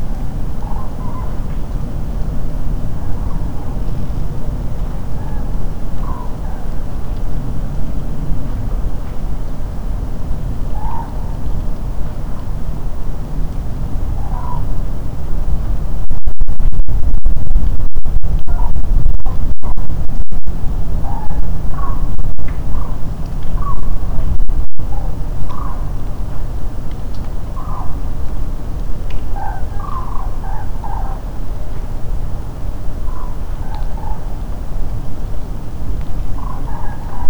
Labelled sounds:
Common Crane (Grus grus)
- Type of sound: nocturnal flight call